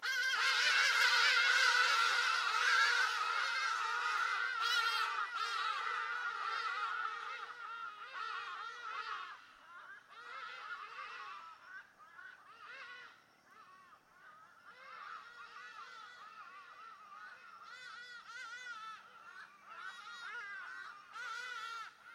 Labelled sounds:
Hadada Ibis (Bostrychia hagedash)
- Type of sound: call
- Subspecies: brevirostris
- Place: Maruri, Nairobi, Kenya
- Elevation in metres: 1600
- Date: 2015-12-06 18:00
- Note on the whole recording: 12-15 birds flying off from a tree; some returned back to the roost